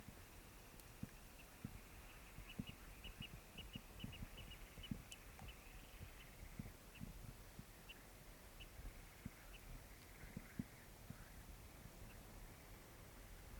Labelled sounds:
Water Rail (Rallus aquaticus)
- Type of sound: song
- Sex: male
- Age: adult
- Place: Arrondissement d'Abbeville (near Ponthoile), Somme, Hauts-de-France, France
- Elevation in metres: 0
- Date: 2021-06-29 00:14